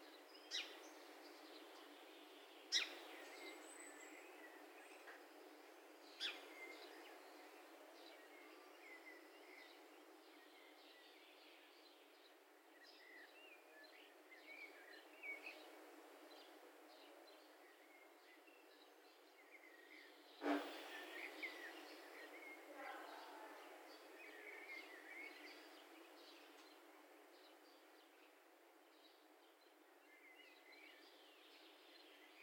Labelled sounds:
House Sparrow (Passer domesticus)